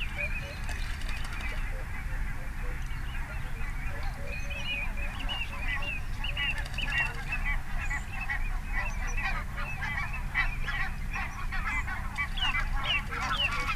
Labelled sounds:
Barnacle Goose (Branta leucopsis)